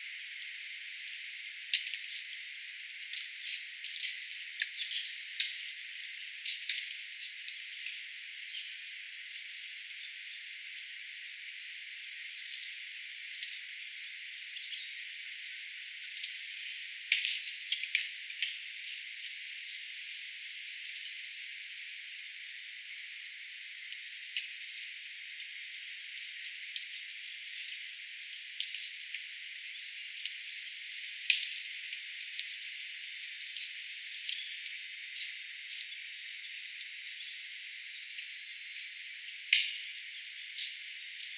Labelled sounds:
Red Crossbill (Loxia curvirostra)
- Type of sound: song